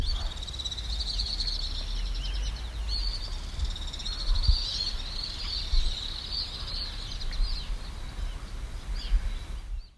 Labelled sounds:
Alpine Swift (Tachymarptis melba)
- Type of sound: flight call
- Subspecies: melba
- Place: Trikala, Thessalia, Greece
- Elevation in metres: 500
- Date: 2018-08-15 10:00